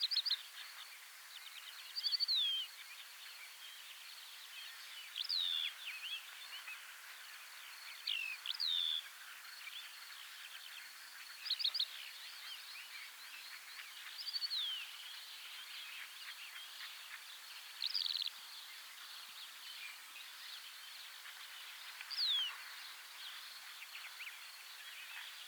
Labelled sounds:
Eurasian Skylark (Alauda arvensis)